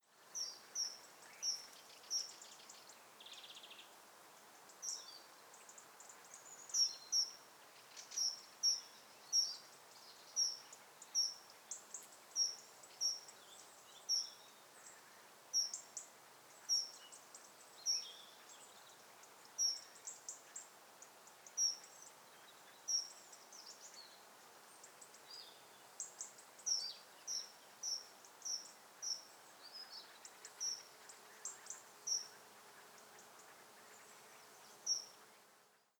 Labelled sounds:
Dunnock (Prunella modularis)
- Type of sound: call
- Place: Yumurtalık Lagünleri Milli Parkı (Halep çamı ormanı), Adana, Turkey
- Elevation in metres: 0
- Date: 2020-12-13 12:50